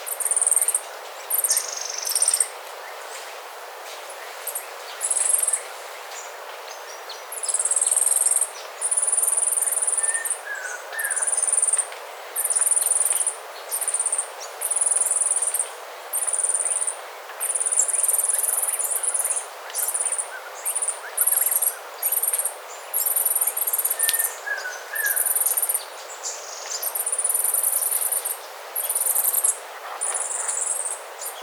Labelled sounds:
Pearled Treerunner (Margarornis squamiger)
- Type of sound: call?